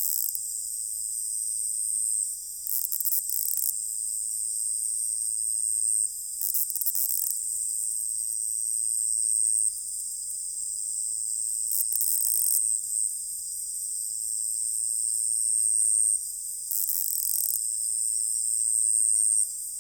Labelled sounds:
Pacific Ducetia (Ducetia japonica)
- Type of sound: calling song